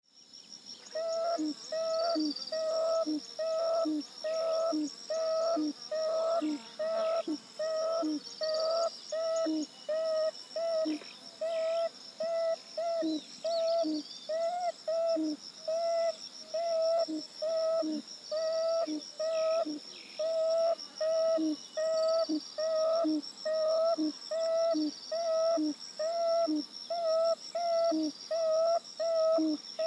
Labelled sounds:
Red-chested Flufftail (Sarothrura rufa)
- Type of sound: call
- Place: Kasanka National Park, Zambia
- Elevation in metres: 1200
- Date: 2020-03-10
- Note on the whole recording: start mid-sequence; call uttered near end of breeding season